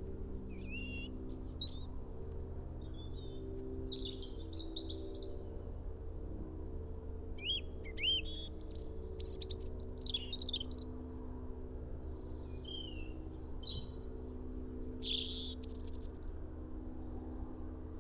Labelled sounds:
European Robin (Erithacus rubecula)
- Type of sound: song